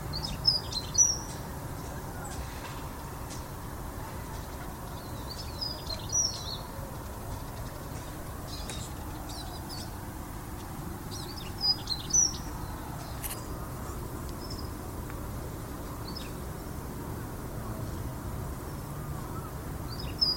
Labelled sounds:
Dunnock (Prunella modularis)
- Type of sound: call, song
- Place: Brederolaan, Eindhoven, Noord-Brabant, Netherlands
- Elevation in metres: 20
- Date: 2019-11-11 13:44